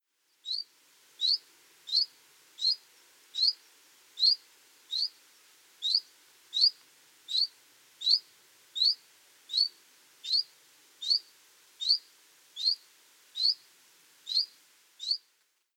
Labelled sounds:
Common Chiffchaff (Phylloscopus collybita)
- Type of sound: call
- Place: Castricum, Castricum, Noord-Holland, Netherlands
- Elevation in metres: 10
- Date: 2018-09-16 06:30